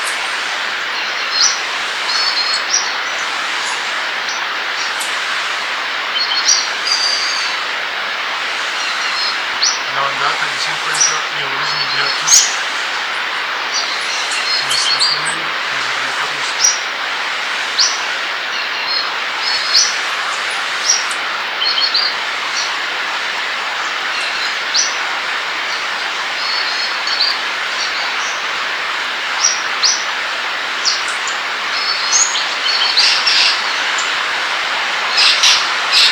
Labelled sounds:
Orange-bellied Euphonia (Euphonia xanthogaster)
- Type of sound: call